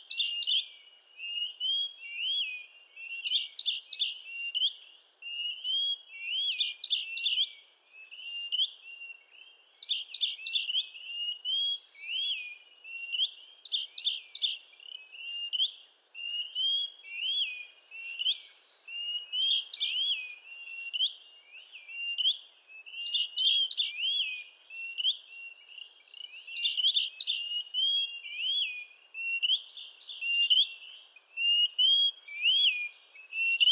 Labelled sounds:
Greater Pewee (Contopus pertinax)
- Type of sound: dawn song